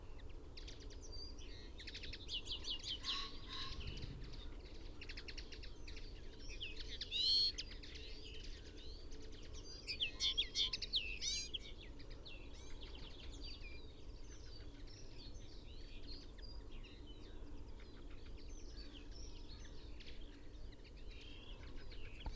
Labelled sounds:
Common Linnet (Linaria cannabina)
- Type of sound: call, flight call, song
- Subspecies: cannabina
- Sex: male
- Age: adult
- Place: Ryedale District (near West Lutton), North Yorkshire, England, United Kingdom
- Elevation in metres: 80
- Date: 2023-03-27 07:00
- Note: Linnet song ... call ... not edited ... background noise